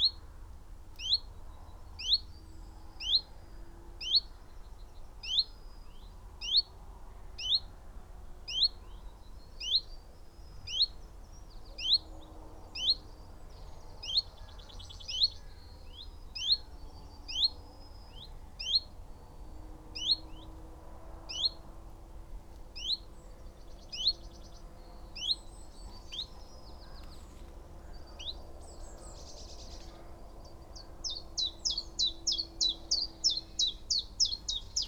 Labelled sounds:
Common Chiffchaff (Phylloscopus collybita)